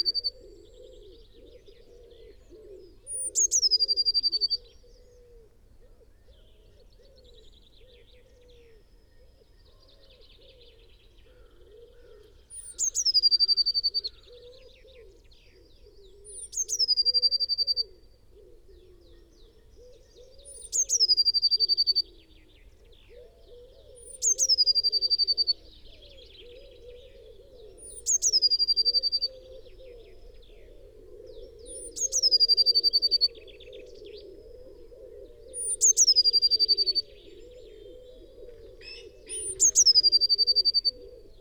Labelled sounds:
Eurasian Blue Tit (Cyanistes caeruleus)
- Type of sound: song